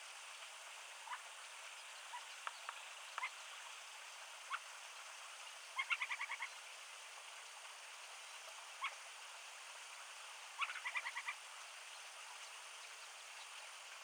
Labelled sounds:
Burrowing Owl (Athene cunicularia)
- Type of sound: alarm call, call
- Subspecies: hypugaea
- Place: Privanzas Los Mochis Ahome, Sinaloa, Mexico
- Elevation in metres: 10
- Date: 2020-03-01 08:30